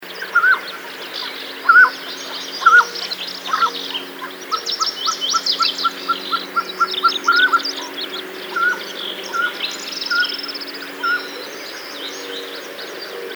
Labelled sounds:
Mountain Quail (Oreortyx pictus)
- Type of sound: call
- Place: Mix Canyon, Solano County, California, United States
- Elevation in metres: 600
- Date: 2023-05-19 08:54
- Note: variety of calls